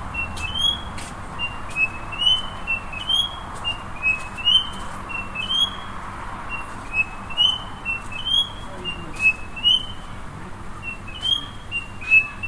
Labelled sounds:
White-browed Robin-Chat (Cossypha heuglini)
- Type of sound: song